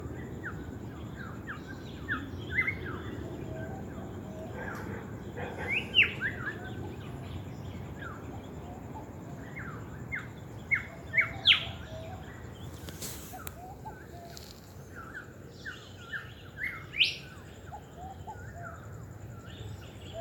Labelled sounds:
Mangrove Golden Whistler (Pachycephala melanura)
- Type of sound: dawn song
- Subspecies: robusta
- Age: adult
- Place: Nightcliff, Darwin Municipality, Northern Territory, Australia
- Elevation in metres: 10
- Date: 2022-03-08 06:18
- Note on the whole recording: from landward edge of mangroves